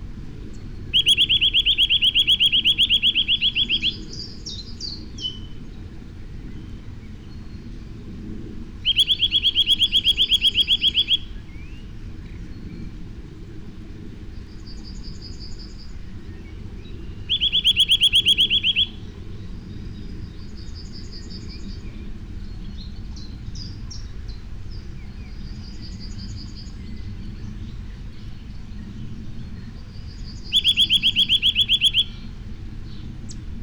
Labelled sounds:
Eurasian Nuthatch (Sitta europaea)
- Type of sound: call, song
- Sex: male
- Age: adult
- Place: Baden-Württemberg (near Aichtal), Stuttgart, Baden-Württemberg, Germany
- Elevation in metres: 360
- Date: 2023-04-05 10:30